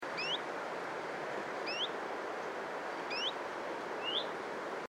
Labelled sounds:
Common Chiffchaff (Phylloscopus collybita)
- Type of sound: call
- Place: Great Britain (near Sutton), Suffolk, England, United Kingdom
- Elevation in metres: 20
- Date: 2017-05-04 15:30